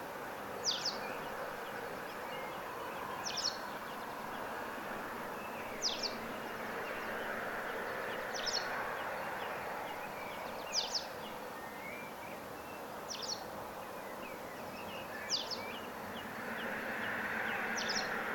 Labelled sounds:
White Wagtail (Motacilla alba)
- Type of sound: call
- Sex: male
- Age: adult
- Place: Cuenca de Pamplona (near Pamplona), Navarra, Navarra, Spain
- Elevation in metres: 440
- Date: 2020-04-04 06:30